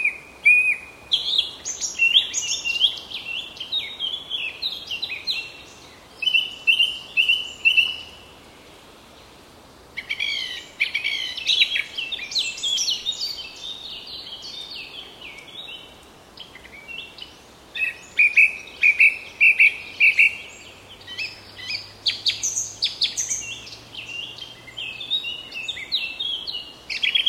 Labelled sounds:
Song Thrush (Turdus philomelos)
- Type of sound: song